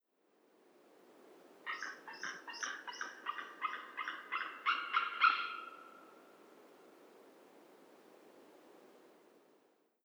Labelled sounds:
White-tailed Eagle (Haliaeetus albicilla)
- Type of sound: call
- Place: Maltsa, Viljandi Parish, Viljandi maakond, Estonia
- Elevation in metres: 50
- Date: 2020-11-21 12:00